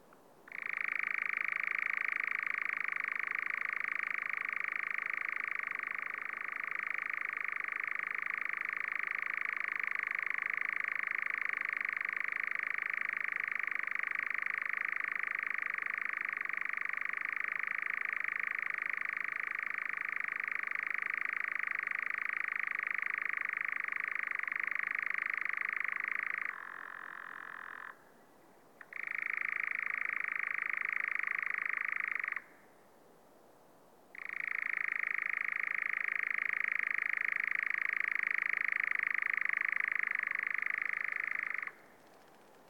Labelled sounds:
European Nightjar (Caprimulgus europaeus)
- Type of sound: song
- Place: Själsövägen, Gotland, Sweden
- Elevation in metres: 40
- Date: 2015-05-27 01:29
- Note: Song from a tree starting with a very long phrase. I had just played an earlier recording, thinking it would come closer, but instead it flew away